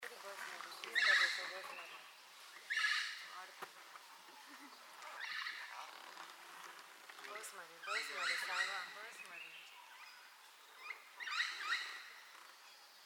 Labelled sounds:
Great Slaty Woodpecker (Mulleripicus pulverulentus)
- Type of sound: flight call
- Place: Jim Corbett National Park (near Ramnagar), Nainital, Uttarakhand, India
- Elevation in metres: 360
- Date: 2018-04-07 07:00
- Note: Two different birds. one flew overhead & other passed from distance